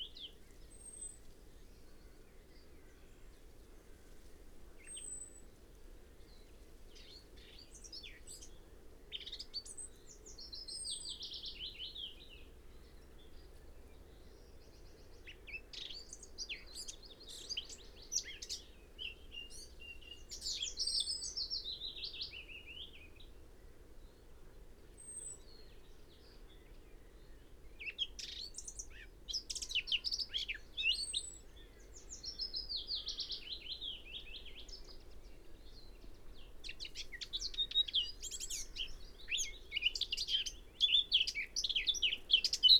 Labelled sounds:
Willow Warbler (Phylloscopus trochilus)
- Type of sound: song